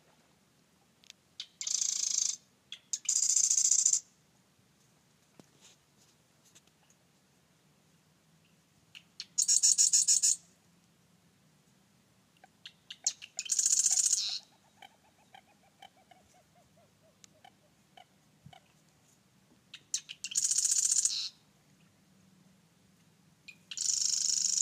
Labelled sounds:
Marsh Wren (Cistothorus palustris)
- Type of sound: song